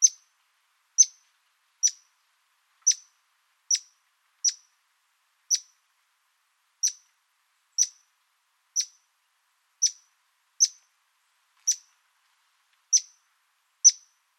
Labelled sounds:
White-browed Spinetail (Hellmayrea gularis)
- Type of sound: call